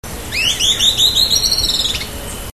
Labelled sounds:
Cinereous Becard (Pachyramphus rufus)
- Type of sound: song
- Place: Belwaarde, Suriname
- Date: 2005-05-07